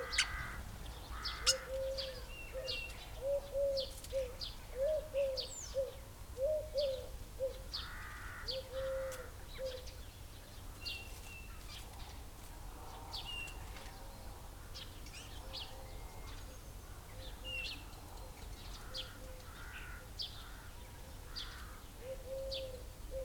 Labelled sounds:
Common Starling (Sturnus vulgaris)
- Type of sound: call